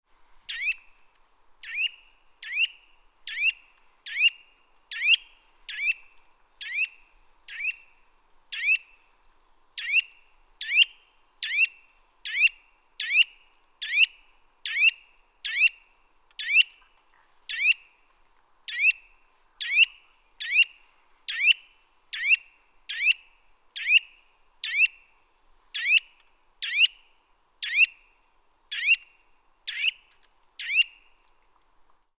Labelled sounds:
Eurasian Nuthatch (Sitta europaea)
- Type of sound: alarm call
- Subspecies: europaea
- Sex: male
- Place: Gmina Sztabin (near Wilkownia), augustowski, podlaskie, Poland
- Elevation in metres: 130
- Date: 2018-03-25 11:00